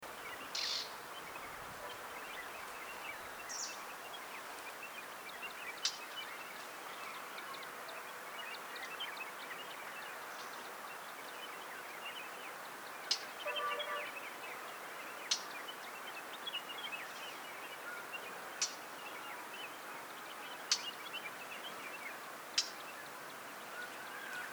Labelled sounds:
Paddyfield Warbler (Acrocephalus agricola)
- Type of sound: call
- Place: above Deshadan Hotel, Munnar, Pallivasal, Idukki, Kerala, India
- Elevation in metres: 1700
- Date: 2016-02-05 04:30